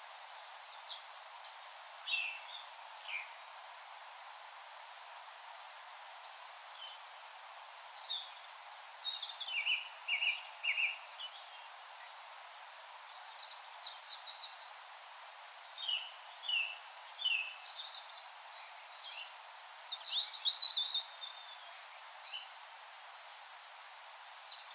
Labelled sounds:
Song Thrush (Turdus philomelos)
- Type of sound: song